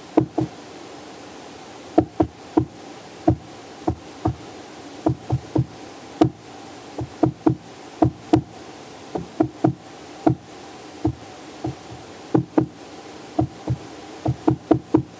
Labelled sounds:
Black Woodpecker (Dryocopus martius)
- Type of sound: drumming